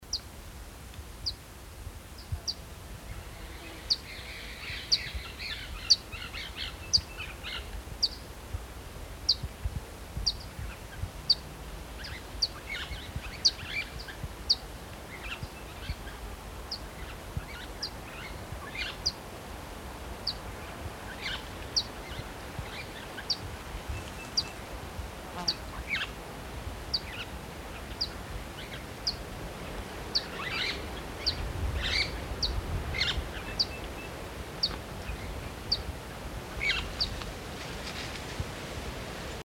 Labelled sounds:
Rufous-collared Sparrow (Zonotrichia capensis)
- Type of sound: call
- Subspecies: costaricensis
- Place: Magdalena: San Lorenzo ridge, Sierra Nevada de Santa Marta, Colombia
- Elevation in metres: 2600
- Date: 2007-02-12 07:42